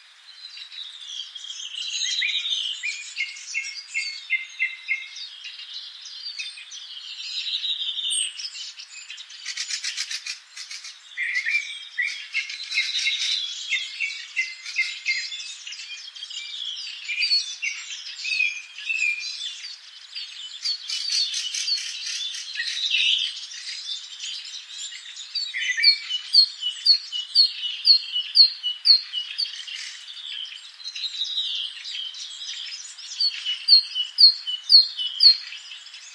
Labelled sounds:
Song Thrush (Turdus philomelos)
- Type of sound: song